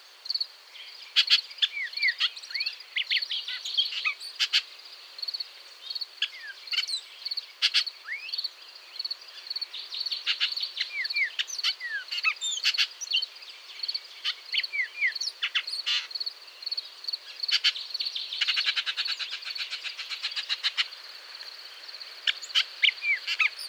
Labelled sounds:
Bullock's Oriole (Icterus bullockii)